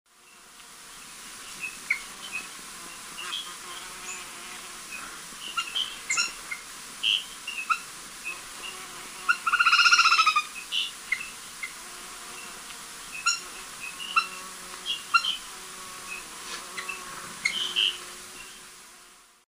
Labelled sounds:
Grass-green Tanager (Chlorornis riefferii)
- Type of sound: call, song, calls
- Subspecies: riefferii
- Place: Esmeraldas: Cayapachupa, Cordillera de Toisán, Cotacachi-Cayapas Ecological Reserve, Ecuador
- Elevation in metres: 2950